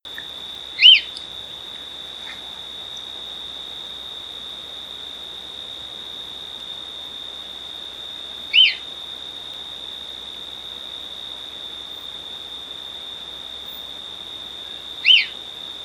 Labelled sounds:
Lesser Elaenia (Elaenia chiriquensis)
- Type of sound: call
- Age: adult
- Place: Santa Rita do Novo Destino, Goiás, Chácara Jayrson, Brazil
- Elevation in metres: 500
- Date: 2021-09-11 17:13